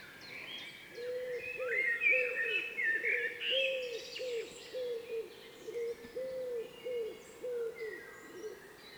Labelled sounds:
Common Wood Pigeon (Columba palumbus)
- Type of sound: song
- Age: adult
- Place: Gmina Rydzyna (near Kąkolewo), Leszno County, Greater Poland Voivodeship, Poland
- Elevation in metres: 120
- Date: 2023-05-23 19:18
- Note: Coniferous forest with dense undergrowth. No edit